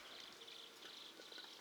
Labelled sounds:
Alpine Accentor (Prunella collaris)
- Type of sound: call
- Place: Le Reposoir, Haute-Savoie, Auvergne-Rhône-Alpes, France
- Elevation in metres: 1900
- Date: 2020-06-11 07:00